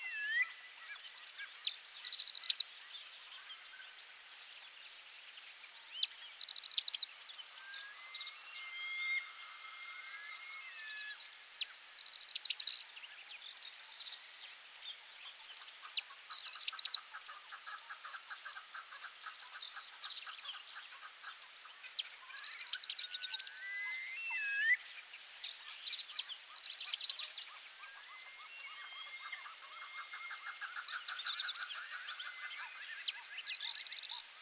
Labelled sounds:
Brown Accentor (Prunella fulvescens)
- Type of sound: song